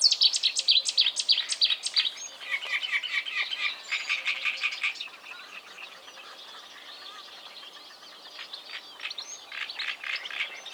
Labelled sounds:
Great Reed Warbler (Acrocephalus arundinaceus)
- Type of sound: song